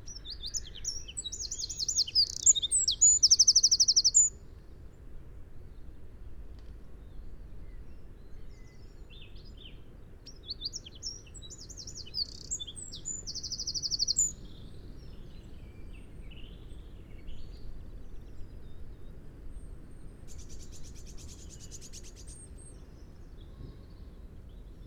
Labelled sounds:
Eurasian Wren (Troglodytes troglodytes)
- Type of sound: song